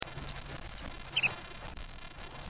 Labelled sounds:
Chestnut-banded Plover (Charadrius pallidus)
- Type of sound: call
- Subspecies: pallidus
- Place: Velddrif, South Africa
- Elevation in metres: 10
- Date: 2009-11-03 15:09